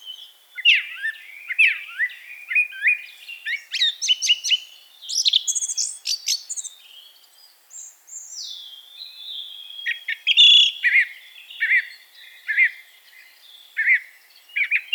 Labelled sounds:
Song Thrush (Turdus philomelos)
- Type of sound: song